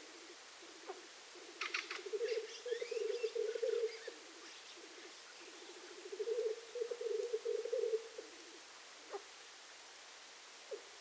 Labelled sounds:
Black Grouse (Lyrurus tetrix)